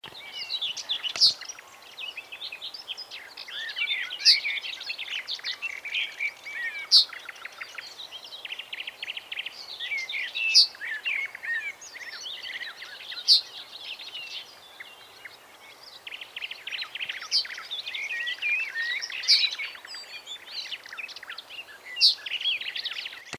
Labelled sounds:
Yellowhammer (Emberiza citrinella)
- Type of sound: call
- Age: adult
- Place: Way N of "Schwedter Querfahrt" from Lock to Oder, Germany
- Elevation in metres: 0
- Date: 2021-05-16 13:59